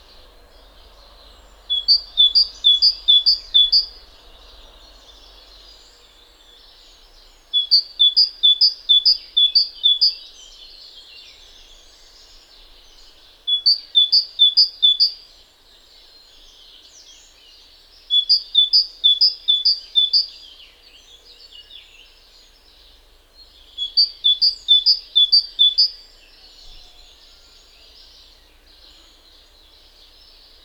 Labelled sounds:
Great Tit (Parus major)
- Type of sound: song
- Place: Saint-Bauzille-de-Putois, Hérault, Languedoc-Roussillon Midi-Pyrénées, France
- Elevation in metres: 130
- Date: 2017-05-15 06:00
- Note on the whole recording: Tascam DR05 (48kHz-24bits) - Parabole Wildtronics. Amplified by Audacity. 34 - Saint-Bauzille-du-Putois, La Filature. Le 17 mai 2017